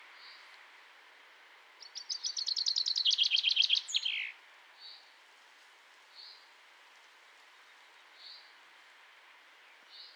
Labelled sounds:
Common Chaffinch (Fringilla coelebs)
- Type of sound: song
- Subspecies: tyrrhenica
- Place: Ersa, Haute-Corse, Corsica, France
- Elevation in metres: 0
- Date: 2019-04-14 07:00